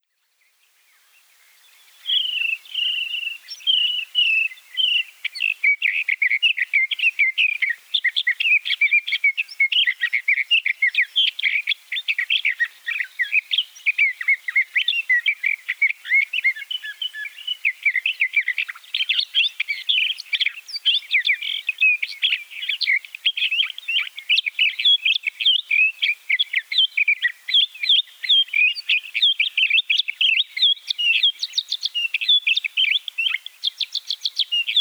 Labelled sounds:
Sage Thrasher (Oreoscoptes montanus)
- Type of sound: song
- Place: Zapata Ranch, Alamosa County, Colorado, United States
- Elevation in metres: 2400
- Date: 2016-06-02 05:37
- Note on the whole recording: A Sage Thrasher singing near the entrance gate, Medano Ranch